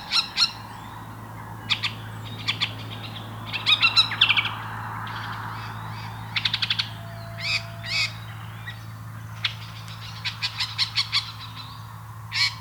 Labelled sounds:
Purple-gaped Honeyeater (Lichenostomus cratitius)